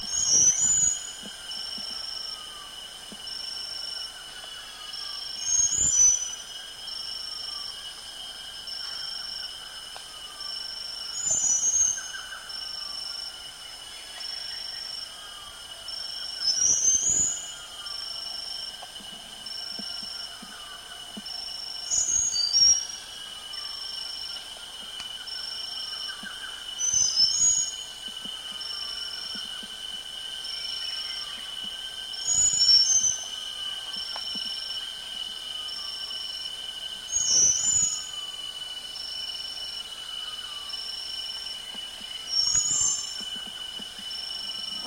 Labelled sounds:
Rufous-chested Flycatcher (Ficedula dumetoria)
- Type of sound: song
- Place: Sabah, Malaysia
- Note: Previously published on AVoCet as AV5119. Certainty: 100%. ID determined by: not specifically indicated; recordist normally sees birds recorded and indicates if any question. GPS: very rough estimate from Google Earth